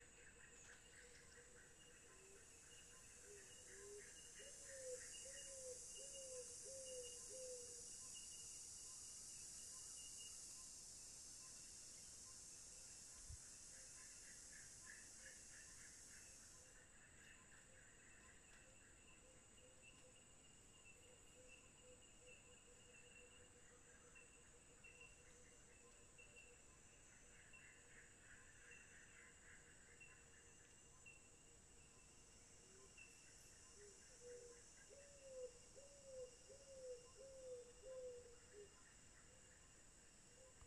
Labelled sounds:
Western Bronze-naped Pigeon (Columba iriditorques)
- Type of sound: song
- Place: Kofoayealah, Careysburg, Montserrado, Liberia
- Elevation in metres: 30
- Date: 2021-12-26 10:30